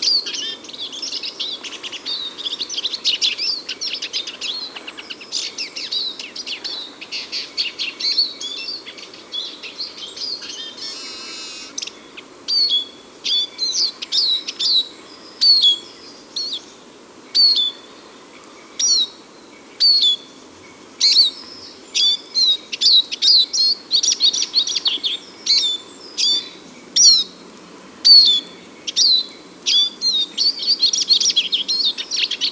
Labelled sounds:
Eurasian Siskin (Spinus spinus)